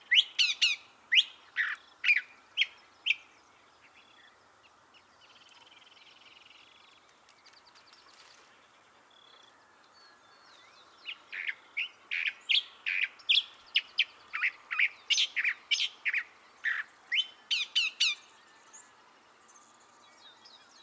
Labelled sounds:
California Thrasher (Toxostoma redivivum)
- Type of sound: song